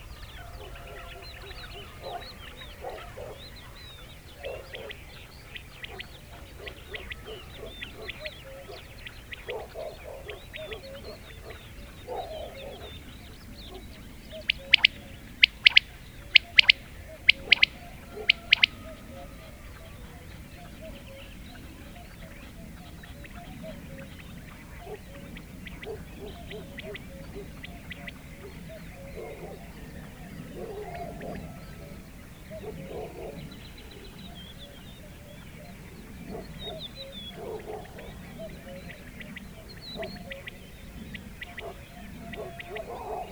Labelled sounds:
Common Quail (Coturnix coturnix)
- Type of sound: song